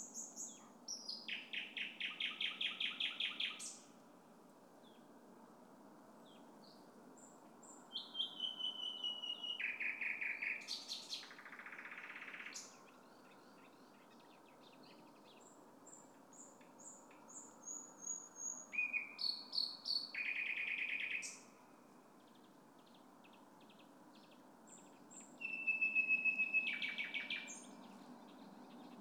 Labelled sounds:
Common Nightingale (Luscinia megarhynchos)
- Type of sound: song